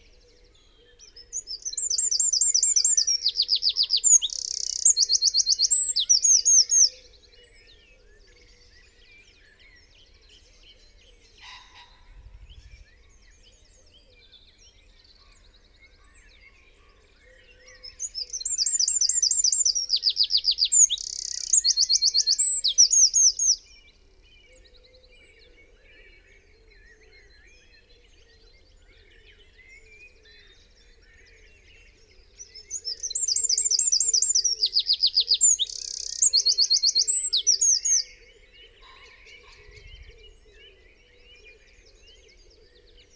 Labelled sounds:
Eurasian Wren (Troglodytes troglodytes)
- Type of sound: song